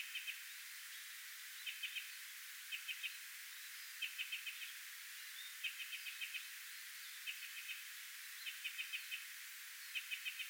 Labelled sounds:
Red Crossbill (Loxia curvirostra)
- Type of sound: call